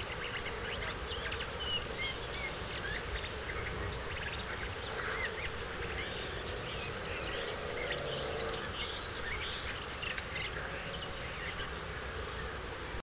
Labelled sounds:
Redwing (Turdus iliacus)
- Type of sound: subsong